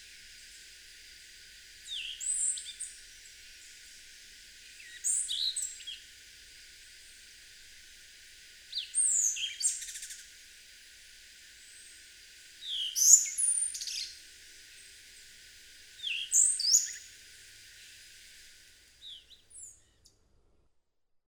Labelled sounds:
Rufous-brown Solitaire (Cichlopsis leucogenys)
- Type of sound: song